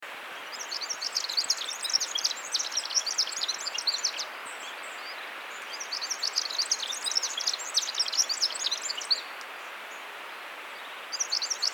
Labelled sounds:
Cape Canary (Serinus canicollis)
- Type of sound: song
- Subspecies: canicollis
- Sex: male
- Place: Rugbos picnic site, Kou-Kamma, Western District, Eastern Cape, South Africa
- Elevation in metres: 240
- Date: 2019-11-15 08:57